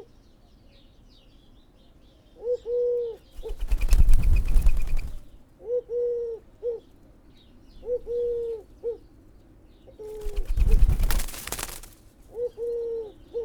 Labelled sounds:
Eurasian Collared Dove (Streptopelia decaocto)